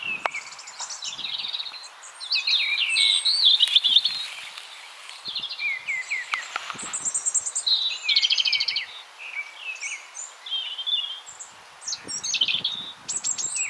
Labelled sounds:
European Robin (Erithacus rubecula)
- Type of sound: song